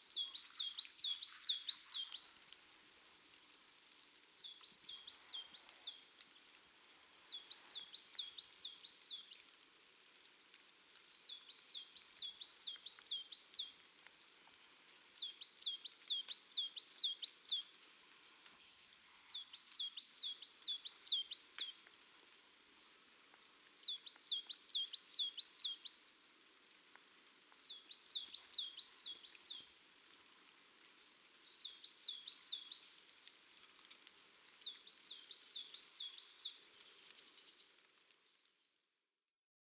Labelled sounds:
Coal Tit (Periparus ater)
- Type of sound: song